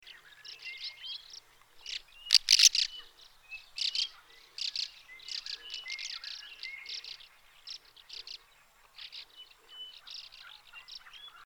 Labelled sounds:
Red-throated Cliff Swallow (Petrochelidon rufigula)
- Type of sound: flight call
- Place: Riverbend Camp, Chingola, Copperbelt Province, Zambia
- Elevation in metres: 1300
- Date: 2022-10-05 18:00